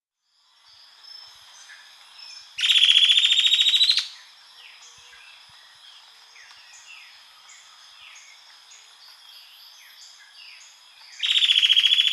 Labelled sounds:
Red-billed Scythebill (Campylorhamphus trochilirostris)
- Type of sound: song
- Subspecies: venezuelensis
- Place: Nirgua area, San Felipe, Venezuela
- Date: 2007-08-16 07:00
- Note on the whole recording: ID certainty 100%. (Archiv. tape 511 side A track 137 seq. A)